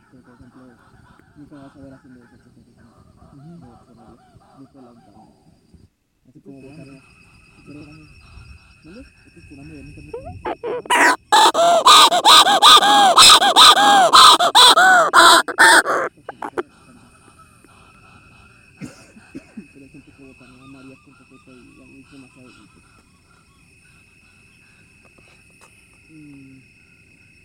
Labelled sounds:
Townsend's Shearwater (Puffinus auricularis)
- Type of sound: call